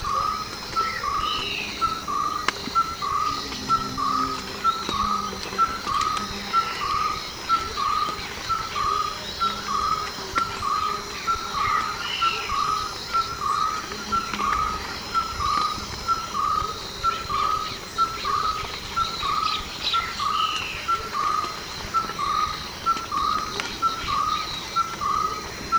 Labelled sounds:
Chestnut-headed Crake (Rufirallus castaneiceps)
- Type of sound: song